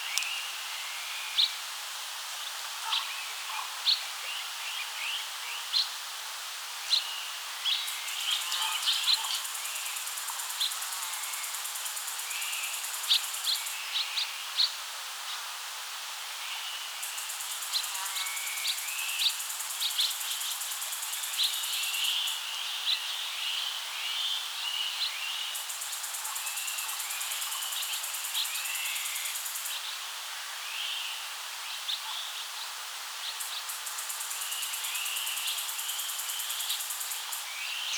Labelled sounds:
Red-rumped Swallow (Cecropis daurica)